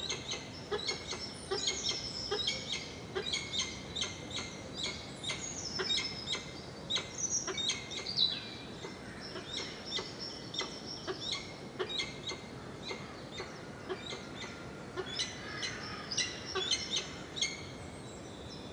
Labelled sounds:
Peregrine Falcon (Falco peregrinus)
- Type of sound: call